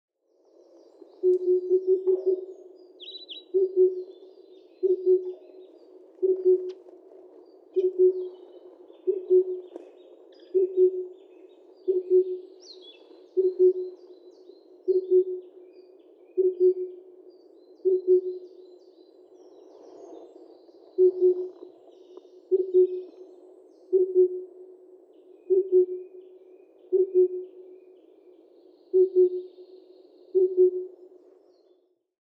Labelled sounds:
Oriental Cuckoo (Cuculus optatus)